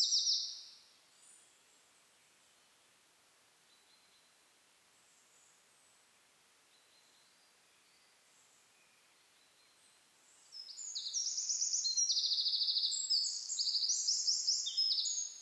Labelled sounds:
Eurasian Wren (Troglodytes troglodytes)
- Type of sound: song